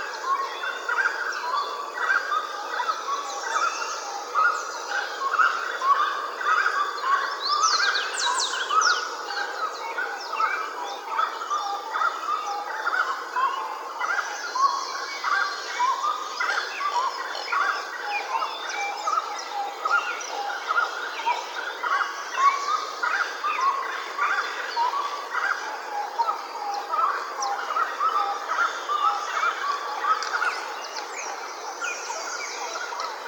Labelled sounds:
Grey-cowled Wood Rail (Aramides cajaneus)
- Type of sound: song